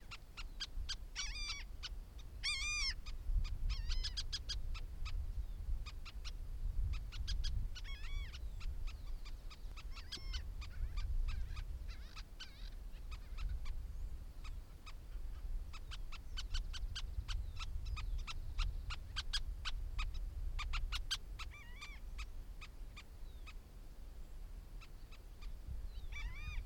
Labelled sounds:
Yellow-billed Tern (Sternula superciliaris)
- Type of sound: alarm call, flight call
- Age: adult
- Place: Bancos del caraballo, Argentina
- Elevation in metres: 0
- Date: 2020-12-27 07:30